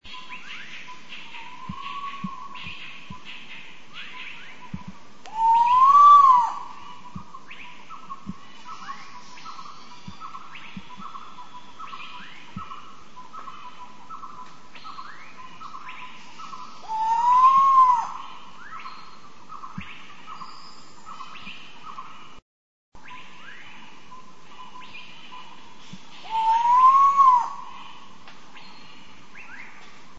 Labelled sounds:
Coral-billed Ground Cuckoo (Carpococcyx renauldi)
- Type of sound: call
- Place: Khao Yai National Park, Nakhon Ratchasima, Thailand